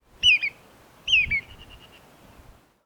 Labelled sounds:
Common Redshank (Tringa totanus)
- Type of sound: alarm call, flight call
- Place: Salinas da Ribeira do Almargem, Tavira, Faro, Portugal
- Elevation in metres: 0
- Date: 2020-09-27 19:47